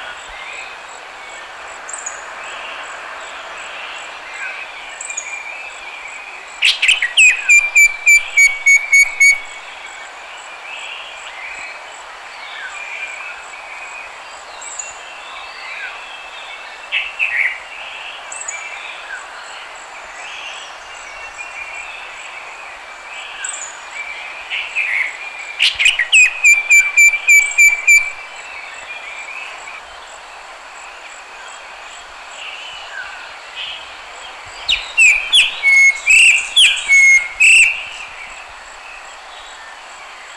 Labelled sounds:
White-bellied Drongo (Dicrurus caerulescens)
- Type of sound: song